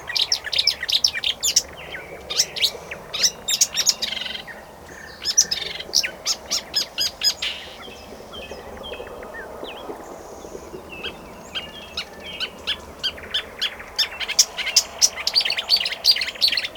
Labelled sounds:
Marsh Warbler (Acrocephalus palustris)
- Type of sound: song